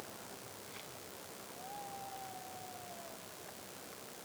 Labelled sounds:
Zino's Petrel (Pterodroma madeira)
- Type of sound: call
- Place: Pico do Arieiro, Madeira, Portugal
- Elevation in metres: 1700
- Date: 2022-06-26 23:30